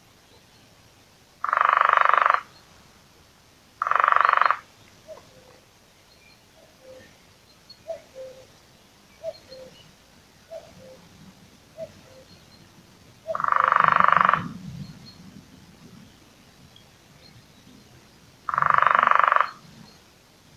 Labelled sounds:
Lesser Spotted Woodpecker (Dryobates minor)
- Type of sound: drumming